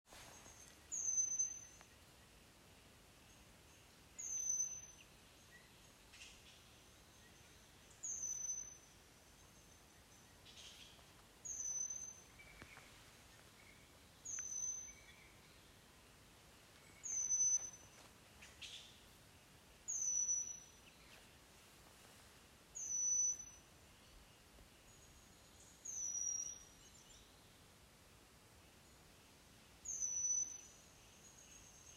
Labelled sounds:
Blue Whistling Thrush (Myophonus caeruleus)
- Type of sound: call
- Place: Zixi Mountain Scenic Spot, Chuxiong, Yunnan, China
- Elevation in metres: 2300
- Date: 2022-04-04 13:30